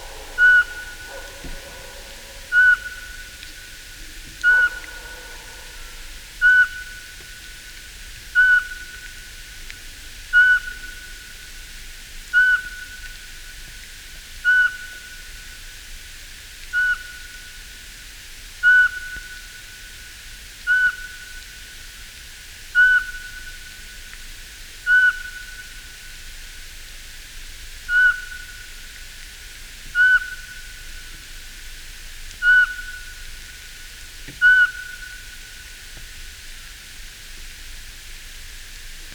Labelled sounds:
Eurasian Pygmy Owl (Glaucidium passerinum)
- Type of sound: song